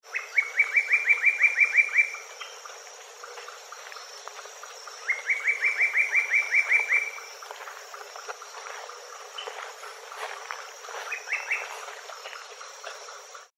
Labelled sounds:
White-eyed Attila (Attila bolivianus)
- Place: Buena Vista (near Saguayo), Ichilo, Departamento de Santa Cruz, Bolivia
- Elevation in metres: 320
- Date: 2020-02-19 07:30